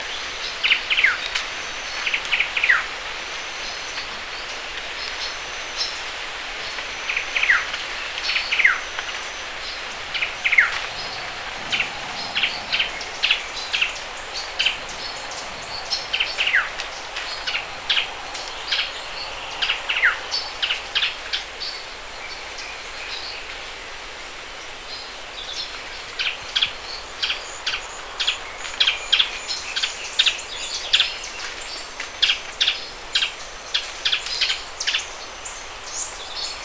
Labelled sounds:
Coraya Wren (Pheugopedius coraya)
- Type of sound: call, song
- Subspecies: griseipectus
- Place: Archidona area, Napo, Ecuador
- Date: 2006-02-19 14:00
- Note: ID certainty 100%. (Archiv. tape 193 side B track 13 seq. D)